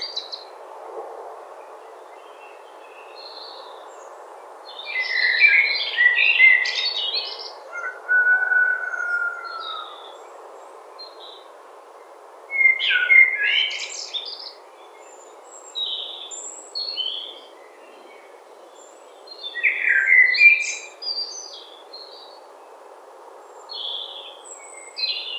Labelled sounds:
Common Blackbird (Turdus merula)
- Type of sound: song